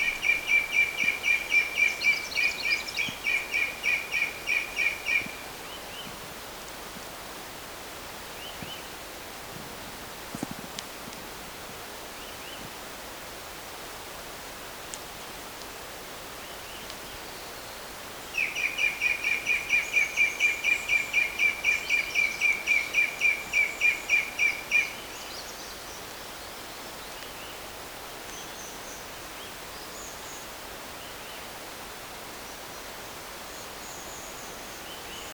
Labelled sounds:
Madagascar Wood Rail (Mentocrex kioloides)
- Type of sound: song